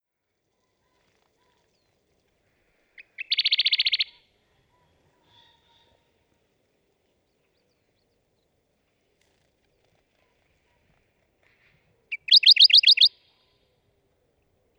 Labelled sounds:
Radde's Warbler (Phylloscopus schwarzi)
- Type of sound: song
- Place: Muraviovka Park, Russian Federation
- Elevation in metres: 120
- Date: 2016-05-15 18:52